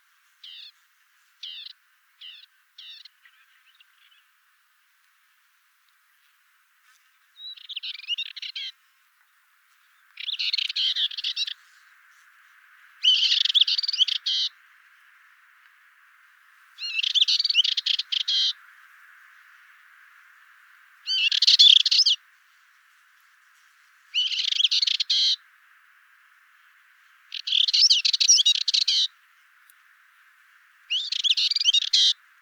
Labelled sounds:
Dartford Warbler (Curruca undata)